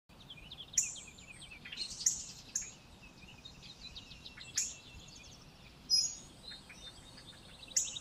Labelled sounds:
Hawfinch (Coccothraustes coccothraustes)
- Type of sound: call
- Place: Dahme-Spreewald (near Heidesee), Brandenburg, Germany
- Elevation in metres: 50
- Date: 2018-04-23 06:35